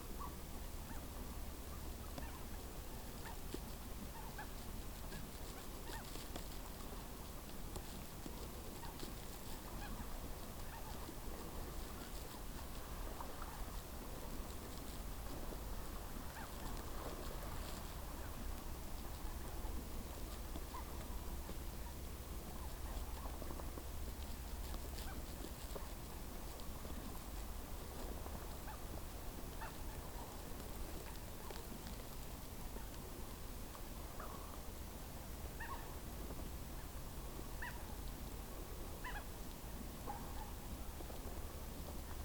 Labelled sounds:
Mandarin Duck (Aix galericulata)
- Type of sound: call
- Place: Kogawa Dam Lake, Izumi, Kagoshima, Japan
- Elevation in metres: 180
- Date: 2023-01-21 16:00
- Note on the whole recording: Very high numbers here today, with over 500 birds, and I was amazed to hear them calling. They have a sharp yelping quack as well as the quiet whistle, something I'd never heard before